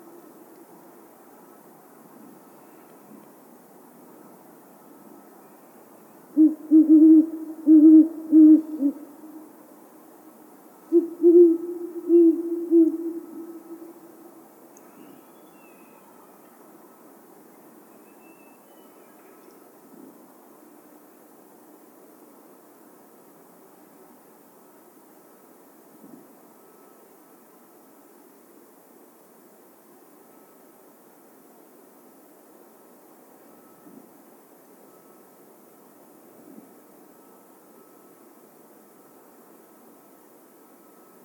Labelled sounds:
Great Horned Owl (Bubo virginianus)
- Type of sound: call